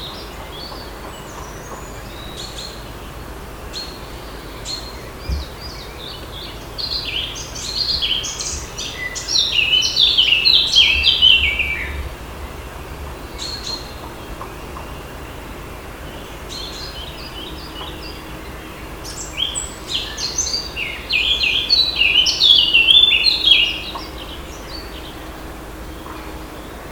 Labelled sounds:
Garden Warbler (Sylvia borin)
- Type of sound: song